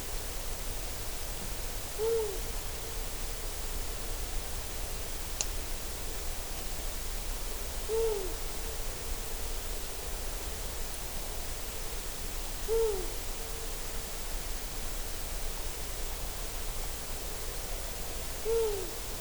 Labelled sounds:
Long-eared Owl (Asio otus)